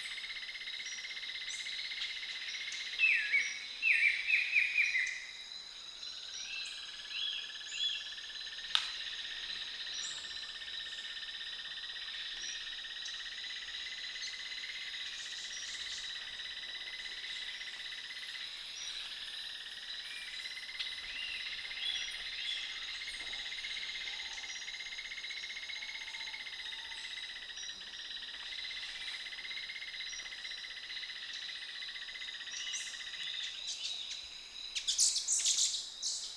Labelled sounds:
Chestnut-winged Hookbill (Ancistrops strigilatus)